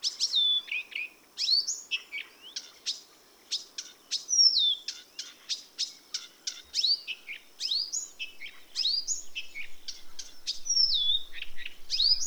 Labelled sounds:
Blyth's Reed Warbler (Acrocephalus dumetorum)